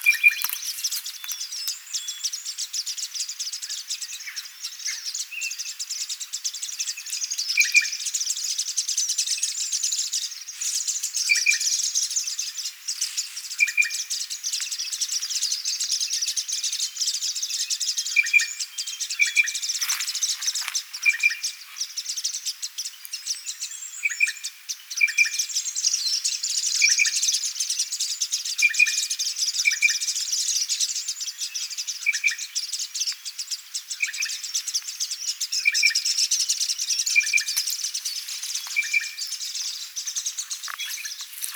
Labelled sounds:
Varied Sittella (Daphoenositta chrysoptera)
- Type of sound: call